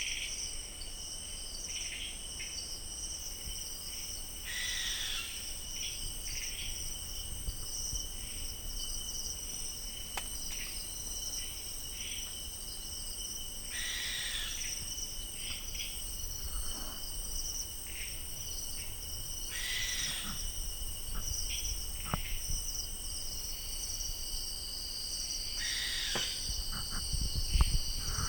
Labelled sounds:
Western Barn Owl (Tyto alba)
- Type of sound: call